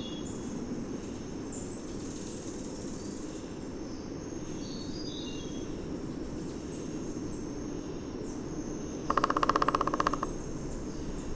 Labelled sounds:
Rufous-winged Woodpecker (Piculus simplex)
- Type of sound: drumming